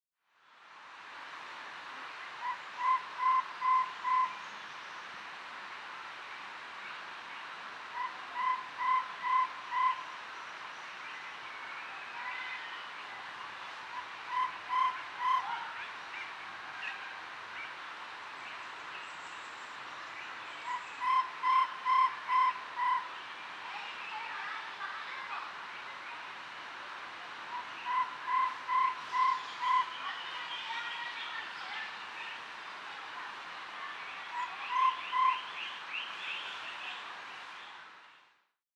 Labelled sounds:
Chestnut-backed Owlet (Glaucidium castanotum)
- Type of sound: song
- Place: Kitulgala village area, Sri Lanka
- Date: 2016-03-20 8:00